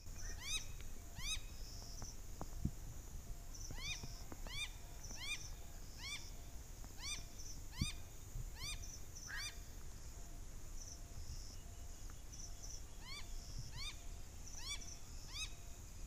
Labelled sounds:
African Wattled Lapwing (Vanellus senegallus)
- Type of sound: call
- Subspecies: senegallus
- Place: Dubreka, marais Dofili, Guinea
- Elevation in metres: 0
- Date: 2022-01-29 06:30